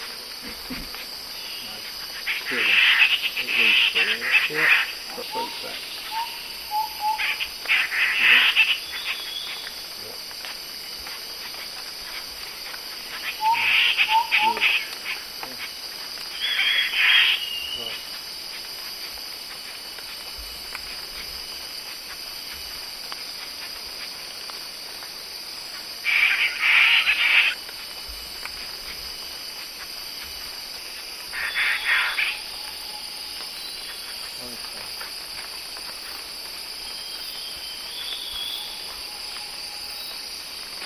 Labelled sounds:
Fluffy-backed Tit-Babbler (Macronus ptilosus)
- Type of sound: call
- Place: Paya Maga, Sarawak, Borneo, Malaysia
- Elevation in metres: 1200
- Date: 2014-11-01 07:30